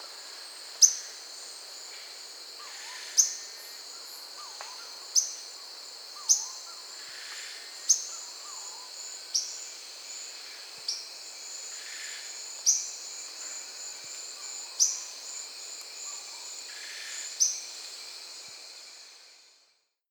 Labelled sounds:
Whiskered Myiobius (Myiobius barbatus)
- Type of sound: call
- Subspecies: barbatus
- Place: Reserva Natural Palmarí, Rio Javarí, AM, Brazil
- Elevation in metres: 80
- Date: 2018-09-05 10:30